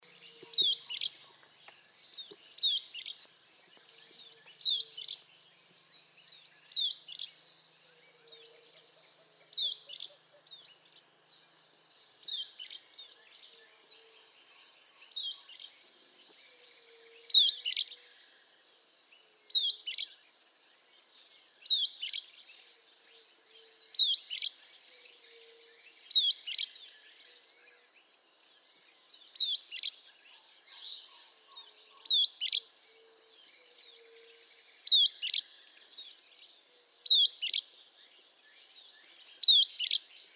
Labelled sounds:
Sulphur-bellied Flycatcher (Myiodynastes luteiventris)
- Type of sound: dawn song
- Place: Las Cabras, Álamos, Sonora, Mexico
- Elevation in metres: 300
- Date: 2018-07-21 05:16